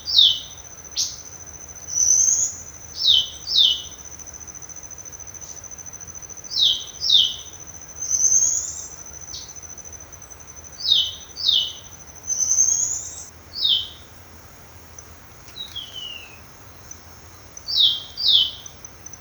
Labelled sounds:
Short-tailed Parrotbill (Neosuthora davidiana)